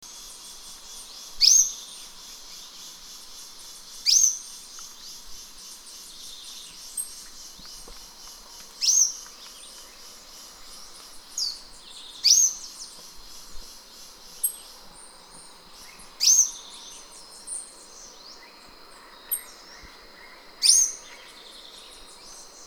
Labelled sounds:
Violaceous Euphonia (Euphonia violacea)
- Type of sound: mimic myiozetetes similis
- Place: Porto Seguro, Bahia, Brazil
- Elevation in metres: 80
- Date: 2017-08-08 07:30
- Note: FCF2274 - Fonoteca Casa da Floresta